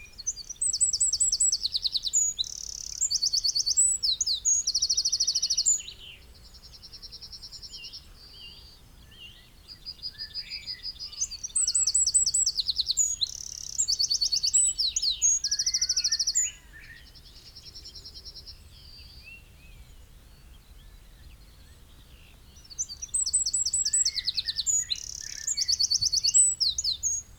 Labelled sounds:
Eurasian Wren (Troglodytes troglodytes)
- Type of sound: song